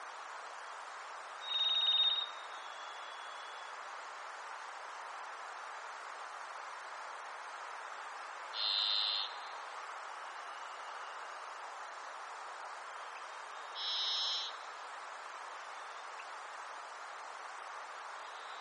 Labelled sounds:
Varied Thrush (Ixoreus naevius)
- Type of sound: song